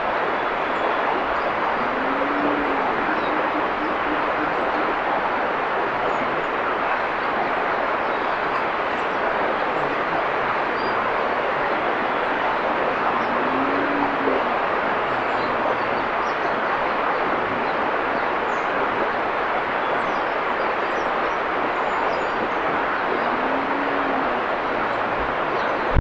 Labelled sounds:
Pink-headed Imperial Pigeon (Ducula rosacea)
- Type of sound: call
- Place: Wetar Island, Indonesia
- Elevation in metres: 190
- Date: 2014-10-11 08:30
- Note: filtered for water noise